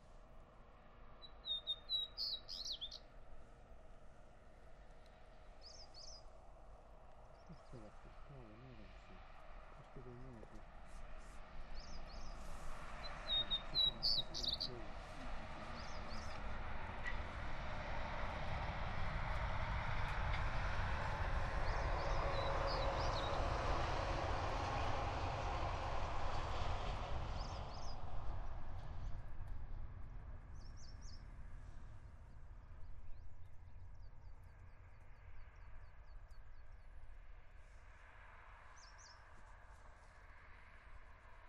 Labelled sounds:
White-bellied Redstart (Luscinia phaenicuroides)
- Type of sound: song